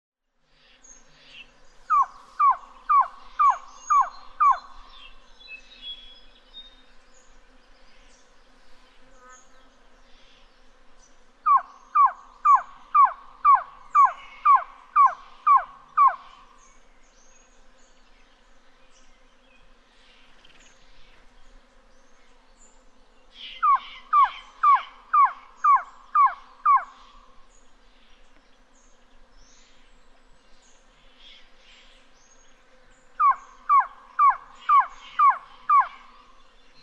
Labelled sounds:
Mountain Trogon (Trogon mexicanus)
- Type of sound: song
- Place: Unión Reforma, San Marcos, Guatemala
- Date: 2024-02-14 06:00